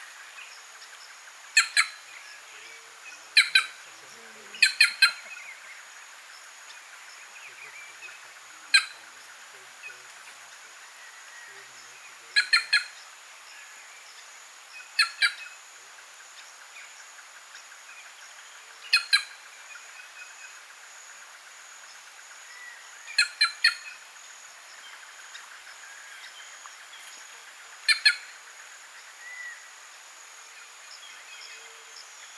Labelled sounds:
White-naped Jay (Cyanocorax cyanopogon)
- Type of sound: call
- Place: Hotel Pedra dos Ventos, Quixada-CE, Ceará, Brazil
- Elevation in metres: 200
- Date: 2022-03-17 16:00